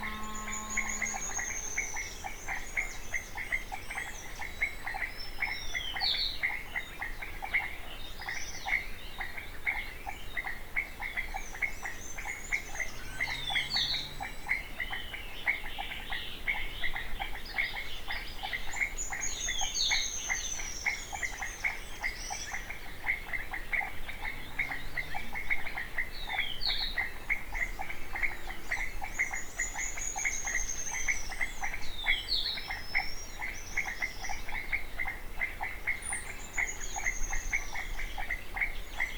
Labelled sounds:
Ash-browed Spinetail (Cranioleuca curtata)
- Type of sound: song